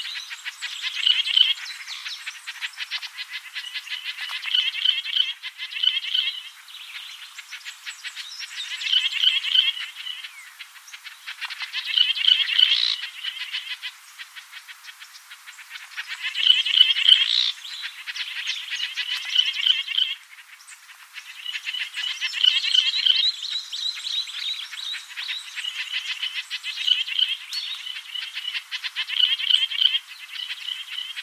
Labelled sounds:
Cape Batis (Batis capensis)
- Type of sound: song